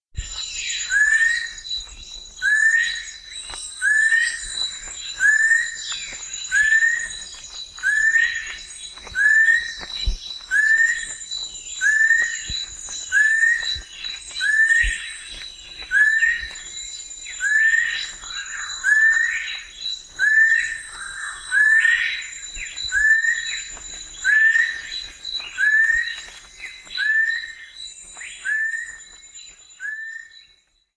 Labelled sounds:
Rufous-collared Kingfisher (Actenoides concretus)
- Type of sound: song
- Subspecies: concretus
- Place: Johor, Panti Forest Reserve, Malaysia
- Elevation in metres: 50
- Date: 2012-03-04